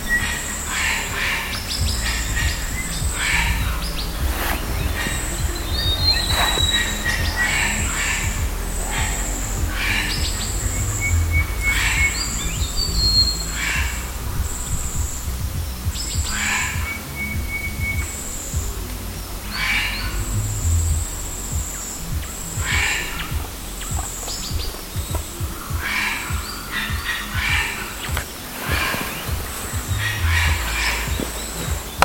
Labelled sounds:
Rusty-breasted Whistler (Pachycephala fulvotincta)
- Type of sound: call
- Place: Mt Ijen East Java, Indonesia
- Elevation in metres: 1700
- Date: 2016-09-02 11:30